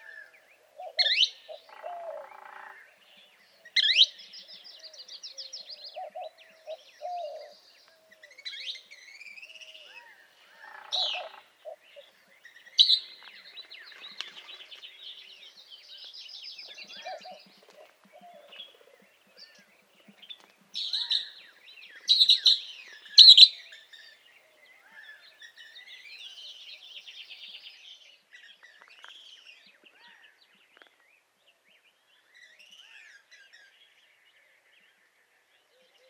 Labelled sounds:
Thick-billed Kingbird (Tyrannus crassirostris)
- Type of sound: call